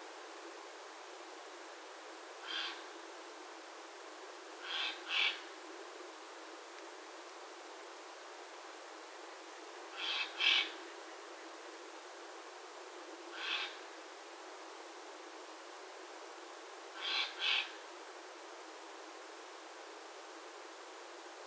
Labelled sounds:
Eurasian Jay (Garrulus glandarius)
- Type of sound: call